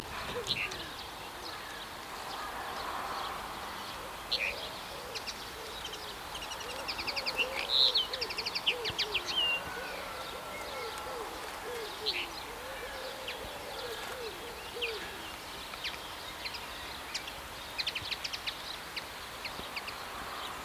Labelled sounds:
Common Linnet (Linaria cannabina)
- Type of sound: call, song
- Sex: male
- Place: Rodersdorf, Dorneck, Solothurn, Switzerland
- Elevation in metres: 360
- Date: 2021-07-04